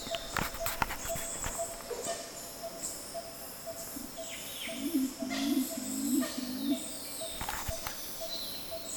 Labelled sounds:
Pink-bellied Imperial Pigeon (Ducula poliocephala)
- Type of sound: masl call
- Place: Sibaliw Research Station Panay, Philippines
- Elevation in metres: 700
- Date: 2017-03-21 07:30